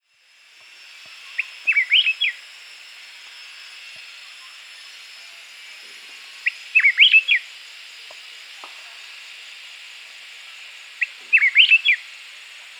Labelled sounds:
Black-crested Bulbul (Rubigula flaviventris)
- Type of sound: song
- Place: Nalae, Luang Namtha Province, Laos
- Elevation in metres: 650
- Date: 2022-05-07 17:58